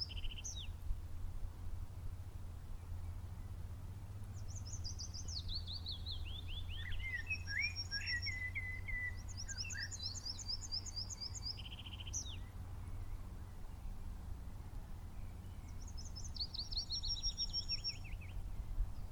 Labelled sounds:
Tree Pipit (Anthus trivialis)
- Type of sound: song